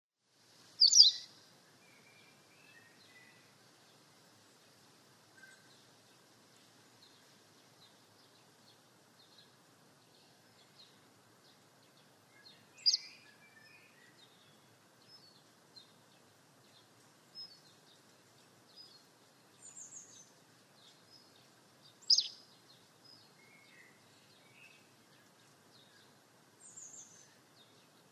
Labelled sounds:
White Wagtail (Motacilla alba)
- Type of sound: call
- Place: Nåsten, Uppland, Sweden
- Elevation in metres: 50
- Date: 2011-06-24 19:00